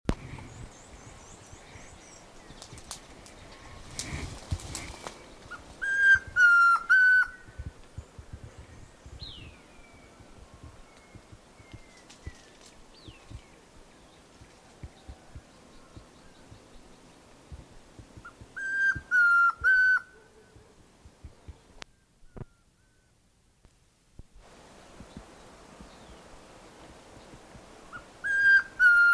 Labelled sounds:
Chestnut-crowned Antpitta (Grallaria ruficapilla)
- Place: Río Pómeca, Colombia
- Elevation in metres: 2650
- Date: 1997-03-29